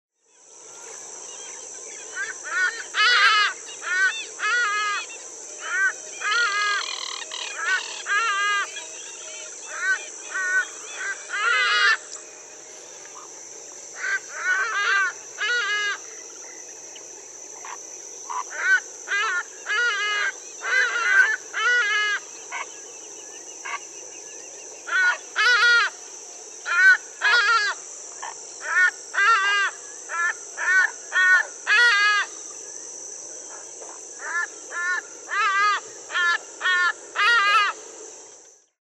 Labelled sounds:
Hadada Ibis (Bostrychia hagedash)
- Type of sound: call
- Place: Nylsvley Nature Reserve, Limpopo, South Africa
- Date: 2013-02-03 06:00